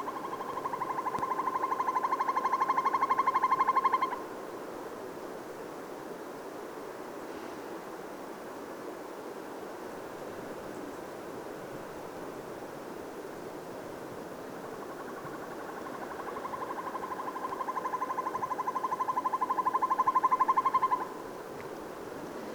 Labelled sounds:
Northern Hawk-Owl (Surnia ulula)
- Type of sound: song